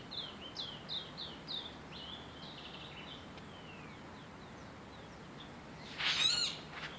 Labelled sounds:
Golden-tailed Woodpecker (Campethera abingoni)
- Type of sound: call
- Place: Mbombela (near Nelspruit), Ehlanzeni, Mpumalanga, South Africa
- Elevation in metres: 650
- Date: 2013-10-06 13:00
- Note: Male and female pair